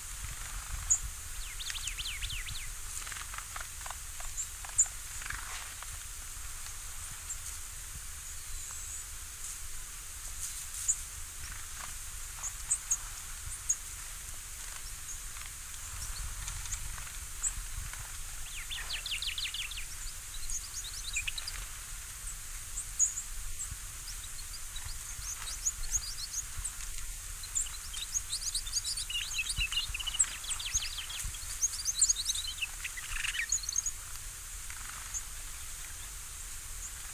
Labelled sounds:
Chipping Sparrow (Spizella passerina)
- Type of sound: call